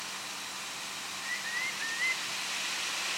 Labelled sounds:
Eurasian Curlew (Numenius arquata)
- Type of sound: nocturnal flight call
- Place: Skanörs södra stadspark, Vellinge Municipality, Skåne län, Sweden
- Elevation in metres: 0
- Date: 2020-09-28 02:07